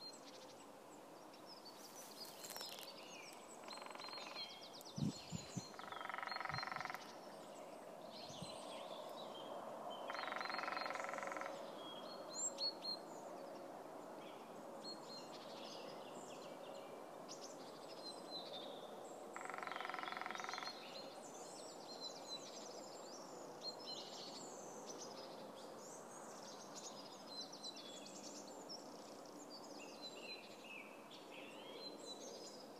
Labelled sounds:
Lesser Spotted Woodpecker (Dryobates minor)